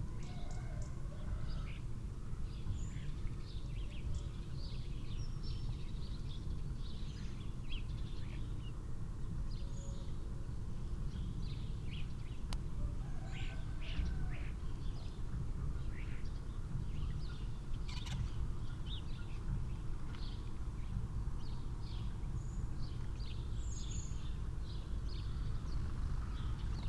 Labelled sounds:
Common Starling (Sturnus vulgaris)